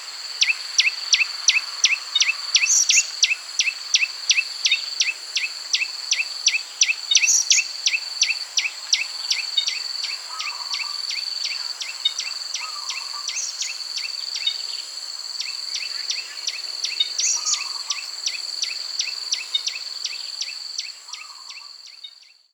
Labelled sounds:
Common Tailorbird (Orthotomus sutorius)
- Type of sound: song